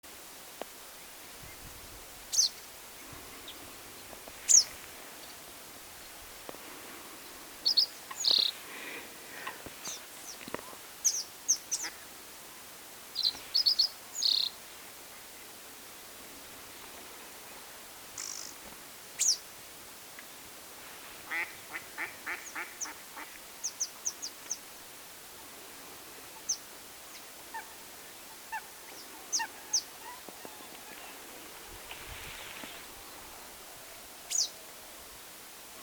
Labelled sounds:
Western Yellow Wagtail (Motacilla flava)
- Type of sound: call
- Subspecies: flava
- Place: Staroye Kotyakovo, Batyrevskiy rayon, Chuvash Republic, Russian Federation
- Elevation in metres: 170
- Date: 2014-07-24 07:00